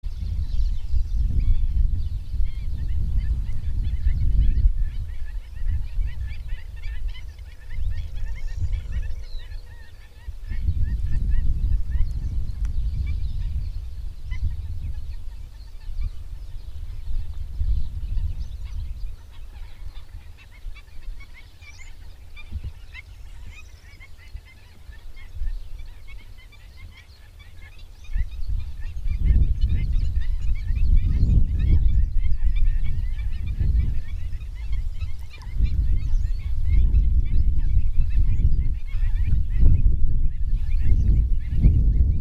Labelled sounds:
Black-winged Stilt (Himantopus himantopus)
- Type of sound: call
- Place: complejo endorréico de las cabezas de san juan, sevilla, andalucía, Spain
- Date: 2014-04-12